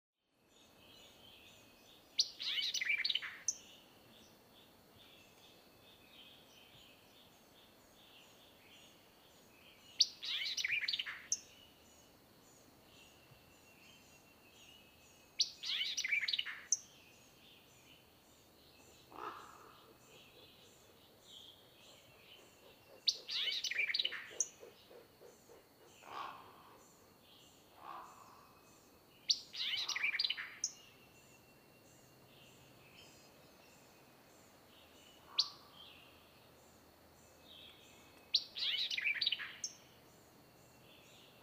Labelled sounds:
White-eyed Vireo (Vireo griseus)
- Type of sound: song
- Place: Lost Maples State Natural Area, Texas, United States
- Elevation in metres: 700
- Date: 2012-04-09 07:40